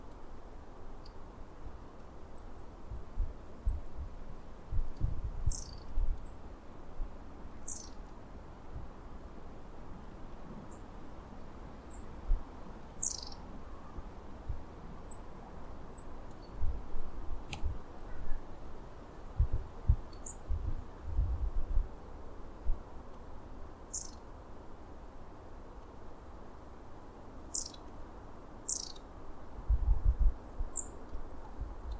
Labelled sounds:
Long-tailed Tit (Aegithalos caudatus)
- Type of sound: call
- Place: Laakdal, Antwerpen, Vlaanderen, Belgium
- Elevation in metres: 30
- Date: 2016-12-24 12:05
- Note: Flock of 4 birds